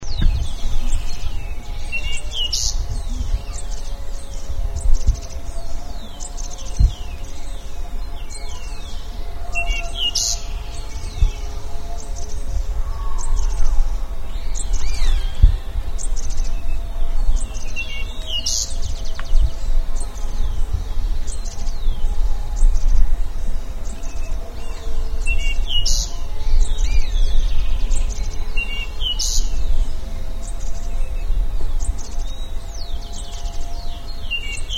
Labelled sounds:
Black-and-white Seedeater (Sporophila luctuosa)
- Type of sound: song
- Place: San Bernardo (Cundinamarca), Colombia
- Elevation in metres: 2500
- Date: 2008-08-03 07:12